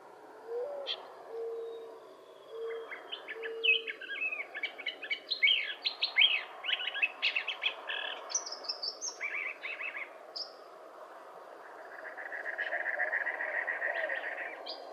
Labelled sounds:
Curve-billed Thrasher (Toxostoma curvirostre)
- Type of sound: song